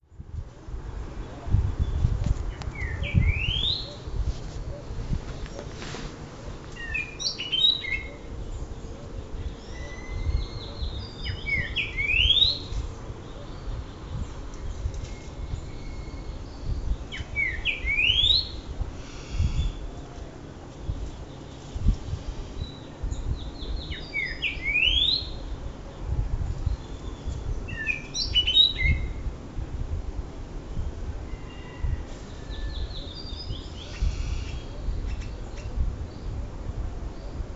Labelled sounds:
Cinnamon-bellied Saltator (Saltator grandis)
- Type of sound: song
- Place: León, Departamento de León, Nicaragua
- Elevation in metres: 80
- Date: 2017-09-08 17:00
- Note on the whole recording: I kept hearing this bird many times a day, over a couple of days. It has a very distinctive song that stands out over all other songs. I've been to this site many times and don't remember ever hearing it before. I only caught fuzzy glimpses of the bird twice, covered by foliage, both times on the same Guanacaste Negro tree (Enterolobium ciclocarpum) at 6 to 15 meters above the ground, over some structures. I think it's a small bird, probably olive green body and black wings (what I could see). The area is at the edge of the city of Leon, in a small wooded (dry forest regrowth) lot surrounded by houses and near rural areas. It was the rainy season. I think it flew off from a small palm cluster when it saw me. There was a nest on the palm fronds, but I can't confirm if the bird was there. The nest seemed too big for this bird. Also, it's possible there were two birds, with one replying to the other. Recorded using an Android MotoX phone with Easy Voice Recorder app. Normalized to 3 dB using Audacity, with a one-second fade in. Original was in wav format, and somewhat faint (I probably wasn't pointing the phone mic well). No other modifications made, other than export to mp3 and bit resampling during export